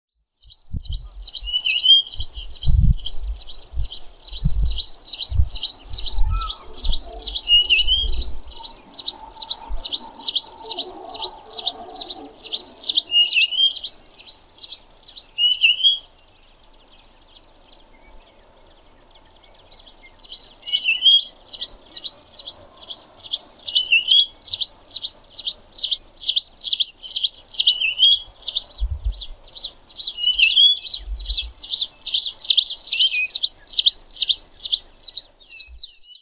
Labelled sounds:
Jungle Prinia (Prinia sylvatica)
- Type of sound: song
- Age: adult
- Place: Banbhaniya, Bhavnagar, Gujarat, India
- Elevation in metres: 200
- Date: 2021-06-18 09:00